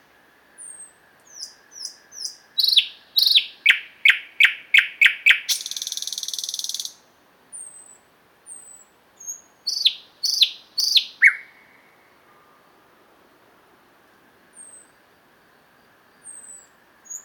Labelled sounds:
Thrush Nightingale (Luscinia luscinia)
- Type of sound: song